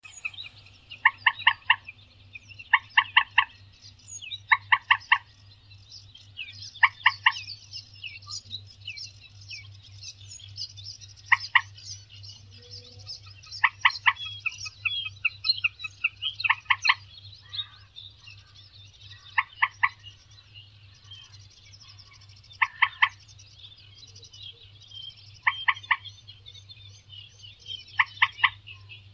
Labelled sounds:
Common Moorhen (Gallinula chloropus)
- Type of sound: call
- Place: Slevdalsvann, Farsund, Vest-Agder, Norway
- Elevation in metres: 2
- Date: 2022-05-31 05:55